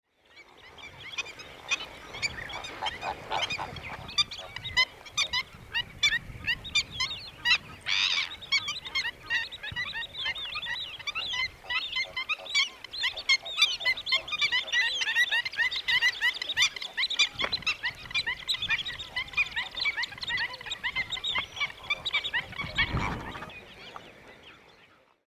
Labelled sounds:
Black-winged Stilt (Himantopus himantopus)
- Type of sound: call
- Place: Lake Bogoria, Kenya
- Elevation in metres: 1000
- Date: 2018-11-03 09:00